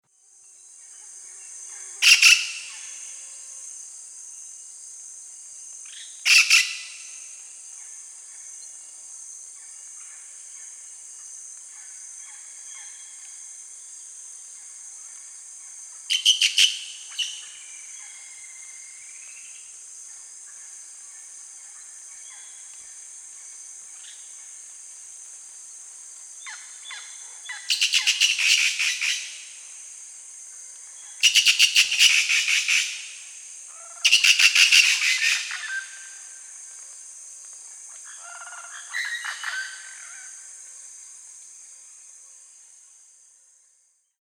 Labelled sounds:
Short-tailed Parrot (Graydidascalus brachyurus)
- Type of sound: call
- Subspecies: brachyurus
- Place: Pointe Béhague, crique Vieille, French Guiana
- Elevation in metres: 1
- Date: 2010-04-12